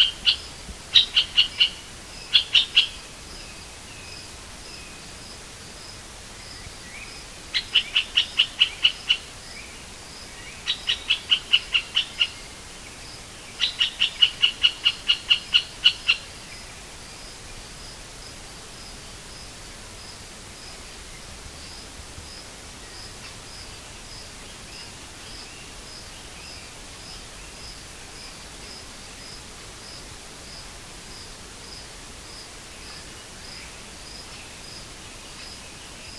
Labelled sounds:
Middle Spotted Woodpecker (Dendrocoptes medius)
- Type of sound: call